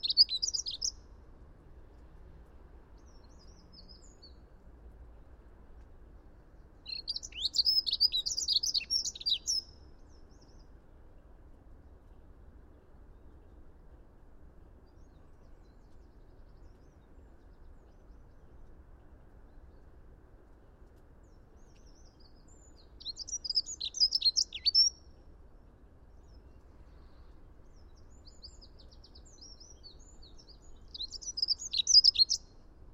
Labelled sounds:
Dunnock (Prunella modularis)
- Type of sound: song